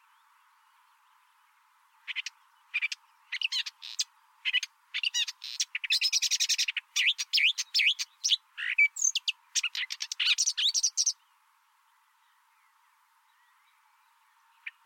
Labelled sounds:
Marsh Warbler (Acrocephalus palustris)
- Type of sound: song